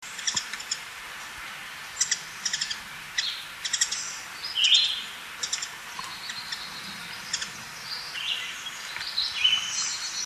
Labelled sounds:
Ruby-throated Hummingbird (Archilochus colubris)
- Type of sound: call
- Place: Congaree NP, SC, United States
- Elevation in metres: 30
- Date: 2006-04-28